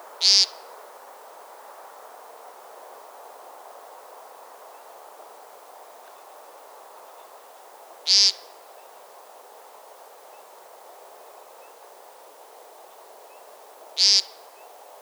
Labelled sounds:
American Woodcock (Scolopax minor)
- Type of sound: call